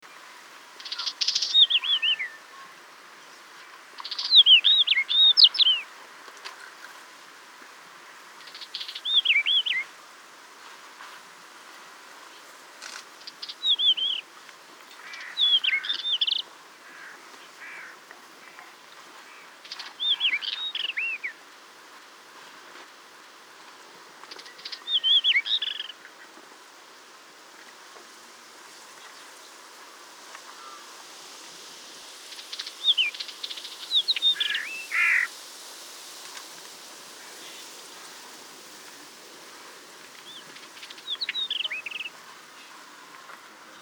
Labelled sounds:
Atlas Wheatear (Oenanthe seebohmi)
- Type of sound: song
- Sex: male
- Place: Templeuve, Hainaut, Belgium
- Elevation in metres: 40
- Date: 2019-05-07